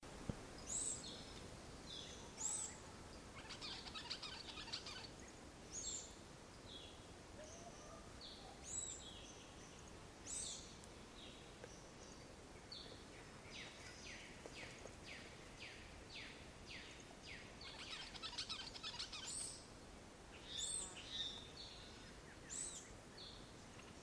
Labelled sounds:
Black-backed Puffback (Dryoscopus cubla)
- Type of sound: begging call
- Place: Thigiri Forest, Nairobi, Kenya
- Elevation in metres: 1700
- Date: 2013-01-06 12:30